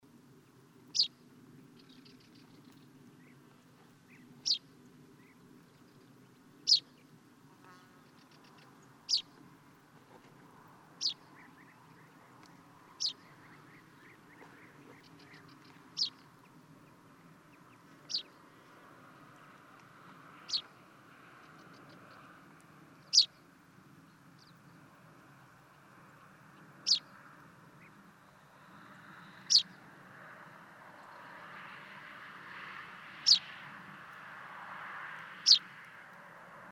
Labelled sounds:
Tawny Pipit (Anthus campestris)
- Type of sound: call
- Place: Albarca_Ulldemolins, Priorat, Catalunya, Spain
- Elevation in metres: 750
- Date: 2018-08-19 10:00
- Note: Perched on a tree